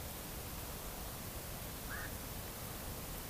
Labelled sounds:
Black-crowned Night Heron (Nycticorax nycticorax)
- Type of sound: flight call, nocturnal flight call
- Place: Filey, North Yorkshire, England, United Kingdom
- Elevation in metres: 40
- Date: 2021-06-23 01:41
- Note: Thanks to Magnus, Stanislas et al for confirmation